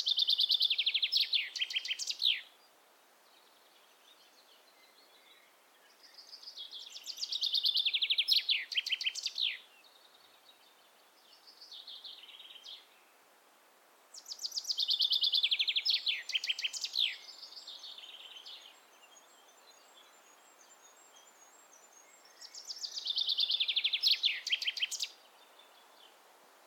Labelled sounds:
Common Chaffinch (Fringilla coelebs)
- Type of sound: song